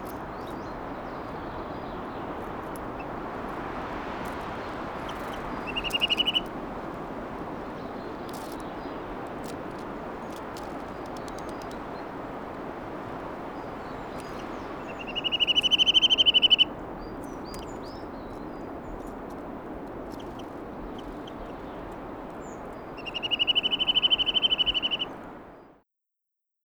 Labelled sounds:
Corsican Nuthatch (Sitta whiteheadi)
- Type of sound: song